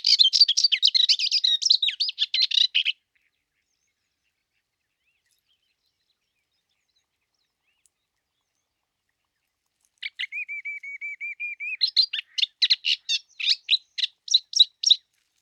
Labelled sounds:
Moustached Warbler (Acrocephalus melanopogon)
- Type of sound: song